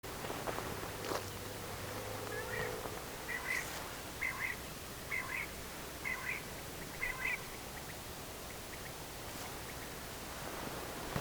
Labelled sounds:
Common Quail (Coturnix coturnix)
- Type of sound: call, song
- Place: Indyrchi, Yantikovsky District, Chuvashia Republic, Russian Federation
- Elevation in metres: 160
- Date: 2022-07-03 01:00